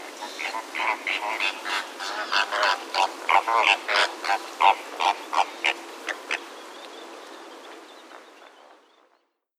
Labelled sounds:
Greater Flamingo (Phoenicopterus roseus)
- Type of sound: call
- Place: Cagliari, Provincia di Cagliari, Sardegna, Italy
- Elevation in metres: 0
- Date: 2017-05-08 08:00